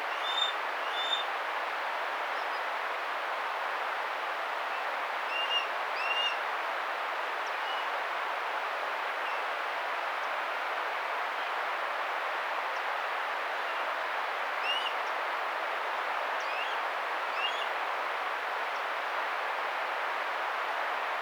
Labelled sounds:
Harris's Hawk (Parabuteo unicinctus)